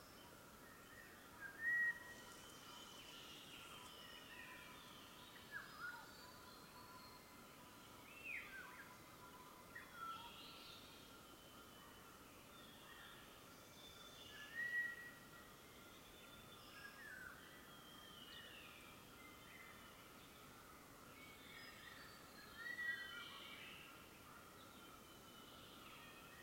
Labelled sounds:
Maroon Oriole (Oriolus traillii)
- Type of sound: call, song
- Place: Fakim, Kiphire, Nagaland, India
- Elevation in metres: 1900
- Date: 2016-04-27 06:28